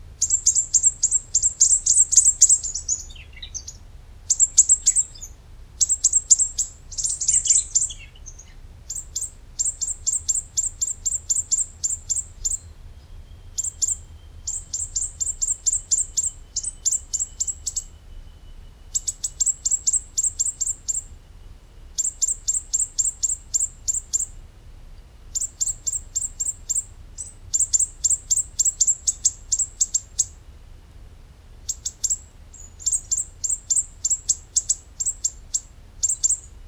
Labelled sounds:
Buff-rumped Thornbill (Acanthiza reguloides)
- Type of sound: call, song
- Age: adult
- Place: Cuumbeun Nature Reserve (near Carwoola), Queanbeyan–Palerang Regional Council, New South Wales, Australia
- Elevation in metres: 750
- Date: 2023-01-19 10:00
- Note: Small feeding flock of Buff-rumped Thornbills. No other birds mixed in. Grassy woodlands near a ravine. Overcast and warm